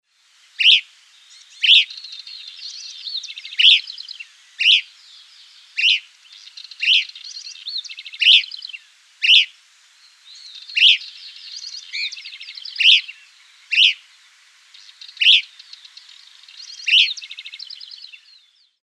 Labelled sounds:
Chilean Elaenia (Elaenia chilensis)
- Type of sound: song
- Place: Torres del Paine, XII Region, Chile
- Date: 2002-11-12